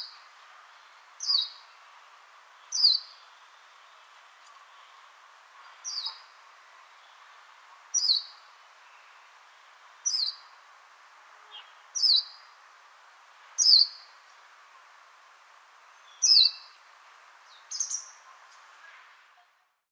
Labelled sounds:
Swinhoe's White-eye (Zosterops simplex)